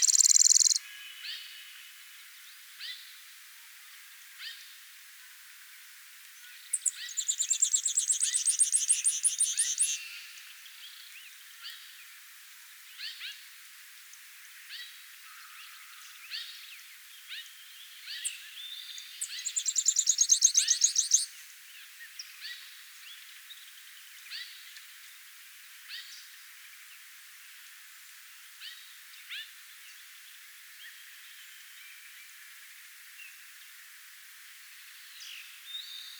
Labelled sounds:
Grassland Yellow Finch (Sicalis luteola)
- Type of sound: song